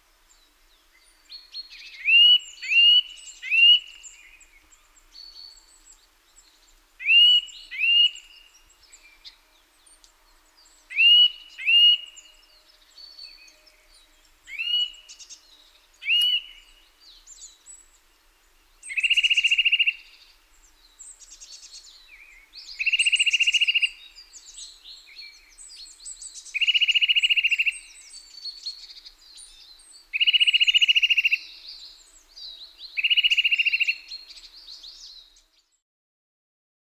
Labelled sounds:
Eurasian Nuthatch (Sitta europaea)
- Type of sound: song